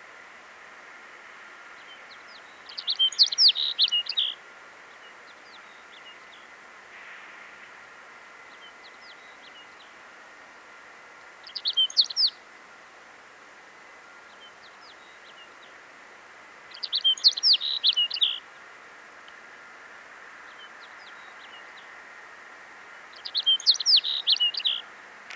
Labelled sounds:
Bell's Sparrow (Artemisiospiza belli)
- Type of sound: song